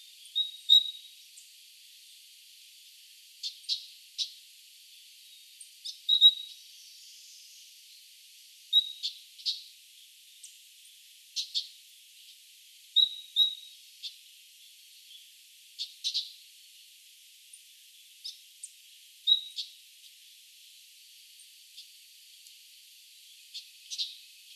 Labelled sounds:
Yellow-collared Chlorophonia (Chlorophonia flavirostris)
- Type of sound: call
- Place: Mindo, Pichincha, Ecuador
- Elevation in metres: 1200
- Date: 2015-02-03 09:00